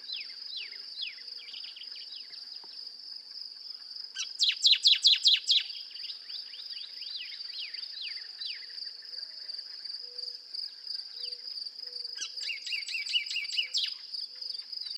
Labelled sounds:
Canyon Towhee (Melozone fusca)
- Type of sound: song